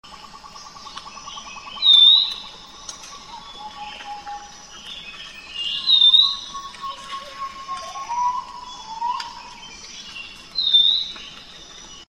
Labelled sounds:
Bornean Black-capped Babbler (Pellorneum capistratoides)
- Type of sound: song
- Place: Pinang Jatus, Gunung Lumut Protection Forest, East Kalimantan, Borneo, Indonesia
- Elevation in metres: 100
- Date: 2005-01-23